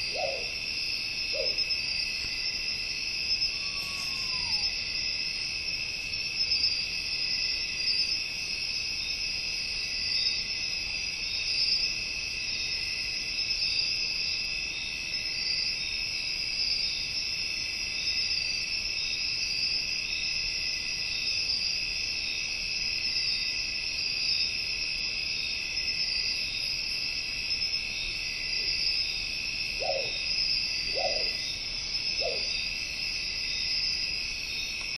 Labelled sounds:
Mottled Owl (Strix virgata)
- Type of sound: song